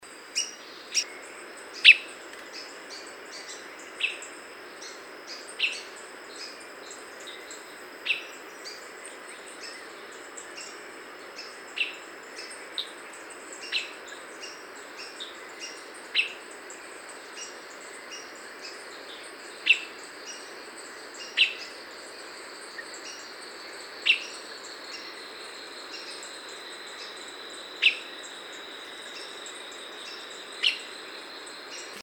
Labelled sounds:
White-shouldered Fire-eye (Pyriglena leucoptera)
- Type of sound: call
- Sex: male
- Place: Serra do Mar State Park. Corisco trail, Brazil
- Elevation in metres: 500
- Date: 2003-11-11 08:32
- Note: humid forest on slopes of Serra do Mar